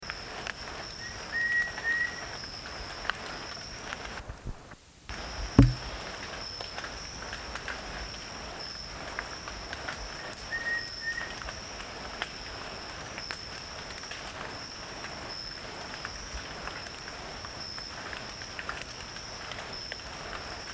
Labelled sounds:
Yellow-breasted Antpitta (Grallaria flavotincta)
- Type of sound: song
- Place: Nariño; La Planada, Colombia
- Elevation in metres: 1850
- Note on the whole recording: Previously published on AVoCet as AV9239. Certainty: 100%. ID determined by: not specifically indicated; recordist normally sees birds recorded and indicates if any question; matches knowns. GPS: BirdLife IBA Factsheet